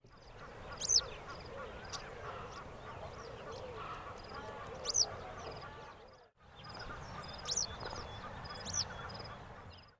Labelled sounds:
Western Yellow Wagtail (Motacilla flava)
- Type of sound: call
- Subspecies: feldegg
- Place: Haile Resort, Lake Ziway, Ethiopia
- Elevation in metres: 1600
- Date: 2019-04-01 06:30
- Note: Male bird calling whilst foraging on dried marsh by edge of lake. Two bursts of calls from same bird a minute or so apart